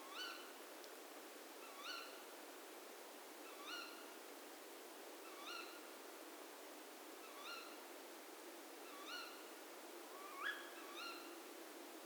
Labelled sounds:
Tawny Owl (Strix aluco)